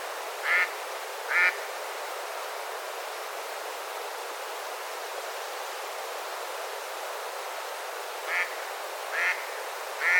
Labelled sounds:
Mallard (Anas platyrhynchos)
- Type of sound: call